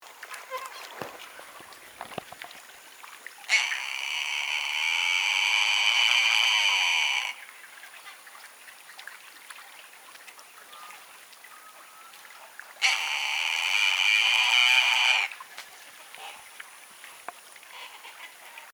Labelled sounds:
Black-collared Hawk (Busarellus nigricollis)
- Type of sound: call
- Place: Poconé, Mato Grosso, Brazil
- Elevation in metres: 110
- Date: 2017-08-18 17:00
- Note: About 30' away near a body of water along the Transpantaneira road through the Pantanal